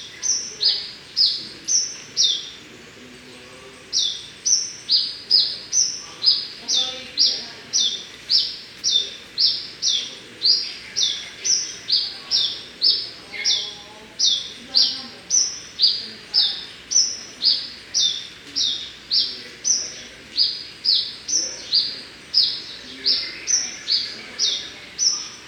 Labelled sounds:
Brown-throated Sunbird (Anthreptes malacensis)